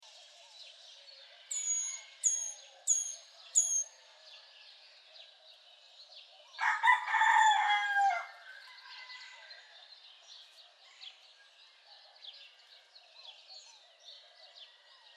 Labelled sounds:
Violet-crowned Hummingbird (Leucolia violiceps)
- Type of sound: call, song
- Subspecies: ellioti
- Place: Alamos, Sonora, Mexico
- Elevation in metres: 300
- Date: 2019-04-17 05:55
- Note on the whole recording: singing from an interior perch, 3 m up in saplings in a residential area; "warn-off" from perch interaction call at 1:05